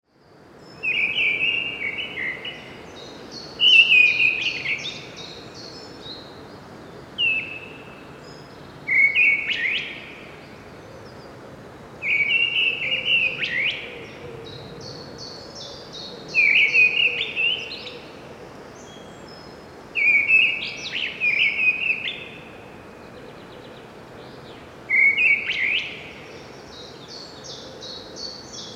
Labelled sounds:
Mistle Thrush (Turdus viscivorus)
- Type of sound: song
- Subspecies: viscivorus
- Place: Tottiford Reservoir (near Christow), Devon, England, United Kingdom
- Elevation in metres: 260
- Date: 2018-04-22 10:00